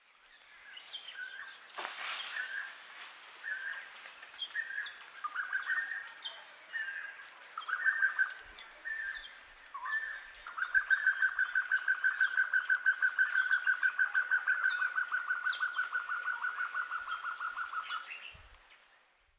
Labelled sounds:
Levaillant's Cuckoo (Clamator levaillantii)
- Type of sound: song
- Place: Wassadou, Tambacounda, Senegal
- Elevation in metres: 10
- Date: 2018-06-16 19:30
- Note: Apparently one bird calling in the distance, another responding nearby